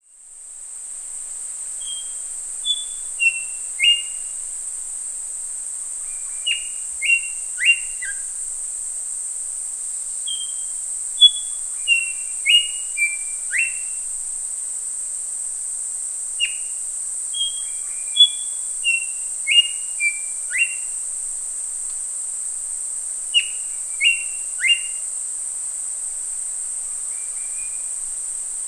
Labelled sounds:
Grey Whistler (Pachycephala simplex)
- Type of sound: song
- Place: Wooroonooran, Cairns Regional, Queensland, Australia
- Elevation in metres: 140
- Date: 2012-11-01 15:00